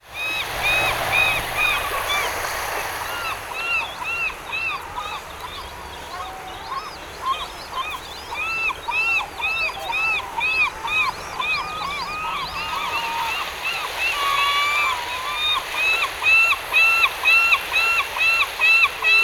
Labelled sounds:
Glaucous-winged Gull (Larus glaucescens)
- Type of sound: call
- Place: Greater Vancouver A (near Vancouver), Metro Vancouver, British Columbia, Canada
- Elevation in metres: 10
- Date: 2019-08-29 14:00
- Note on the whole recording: Homemade parabolic using EM172s. On beach